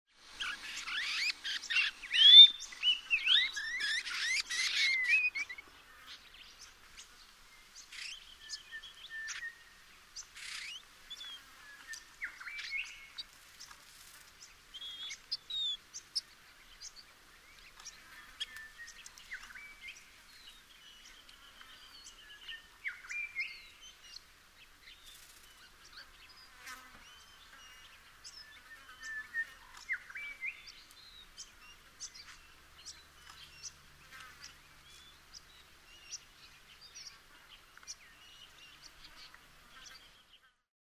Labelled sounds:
Hooded Robin (Melanodryas cucullata)
- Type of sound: song and call
- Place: Old Calder Highway, Hattah, Victoria, Australia
- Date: 2023-10-20 09:00